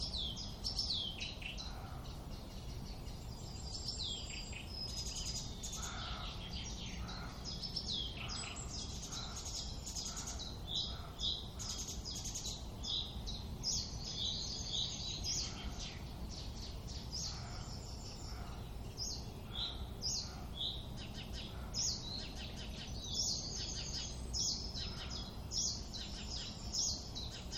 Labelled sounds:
Blyth's Reed Warbler (Acrocephalus dumetorum)
- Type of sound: imitation, song
- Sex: male
- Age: adult
- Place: Region Hannover (near Langenhagen), Niedersachsen, Germany
- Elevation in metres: 50
- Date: 2021-06-24 05:11
- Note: Tascam DR-05X – recording not modified. Recorded in ground herbal layer. Bird was mainly singing from the top of a mugwort (Artemisia vulgaris – „Beifuß“ in German) plant. Imitation of Fringilla coelebs rain call. Background Roe Deer